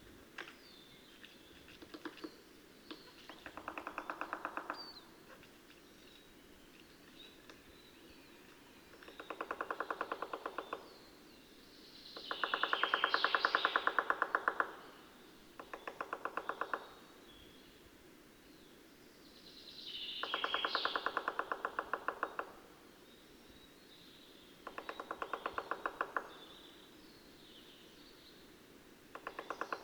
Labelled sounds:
Eurasian Three-toed Woodpecker (Picoides tridactylus)